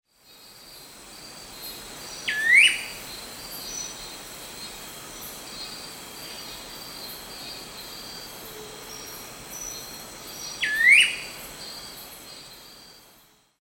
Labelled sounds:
Black-striped Woodcreeper (Xiphorhynchus lachrymosus)
- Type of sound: call
- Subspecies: lachrymosus
- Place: Esmeraldas: Playa de Oro, village and vicinity, Río Santiago, Ecuador
- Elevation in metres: 130
- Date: 1997-06-05